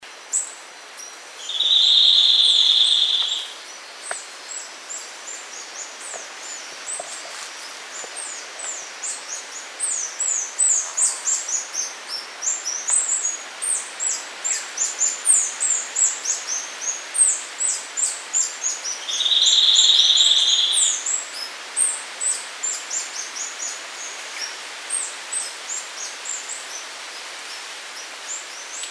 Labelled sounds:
Scalloped Antbird (Myrmoderus ruficauda)
- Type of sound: song
- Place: Estação Ecológica de Murici, Alagoas, Brazil
- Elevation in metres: 110
- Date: 2013-01-12 09:00
- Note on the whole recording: Response to playback by a male walking (shuffling) on leaflitter on ground in 20m-tall semi-humid forest with dense, narrow dbh saplings